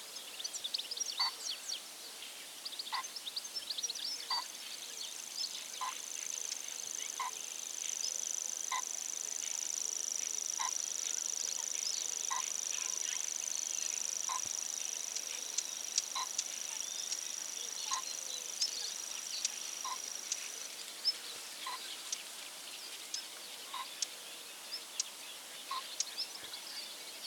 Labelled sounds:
Common Grasshopper Warbler (Locustella naevia)
- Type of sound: song